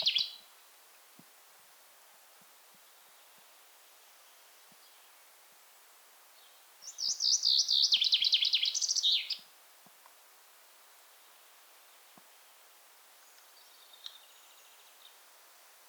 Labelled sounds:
Common Chaffinch (Fringilla coelebs)
- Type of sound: song